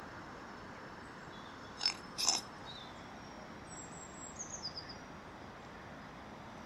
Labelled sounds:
Mute Swan (Cygnus olor)
- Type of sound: call
- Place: Genneper Parken, Eindhoven, Noord-Brabant, Netherlands
- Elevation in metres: 20
- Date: 2024-02-29 11:00